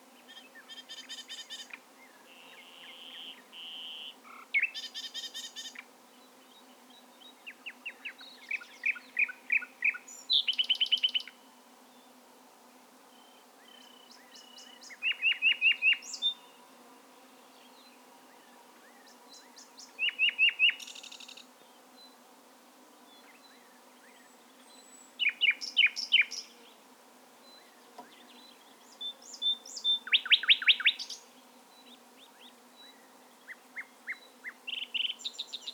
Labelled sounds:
Common Nightingale (Luscinia megarhynchos)
- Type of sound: song